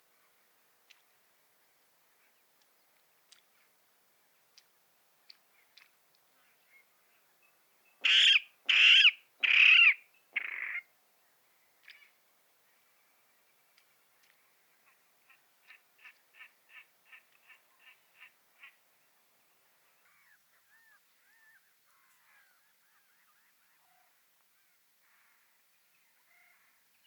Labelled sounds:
Water Rail (Rallus aquaticus)
- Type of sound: call
- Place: Bernissart, Hainaut, Wallonie, Belgium
- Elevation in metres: 20
- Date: 2020-03-18 09:00